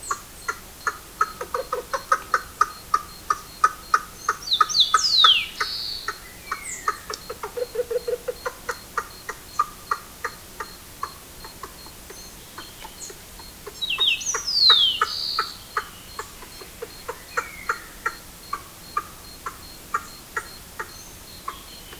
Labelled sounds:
Andean Motmot (Momotus aequatorialis)
- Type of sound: call